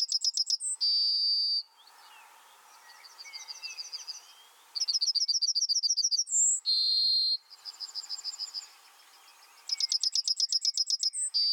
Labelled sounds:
Yellowhammer (Emberiza citrinella)
- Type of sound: song